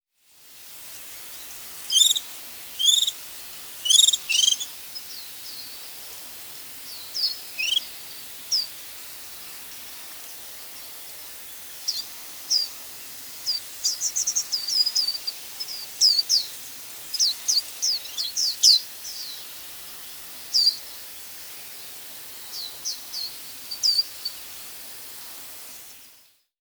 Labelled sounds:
Swinhoe's White-eye (Zosterops simplex)
- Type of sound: call
- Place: Encinitas View Point Park (near Encinitas), San Diego County, California, United States
- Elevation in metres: 50
- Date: 2023-06-20 06:36
- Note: a few in a tree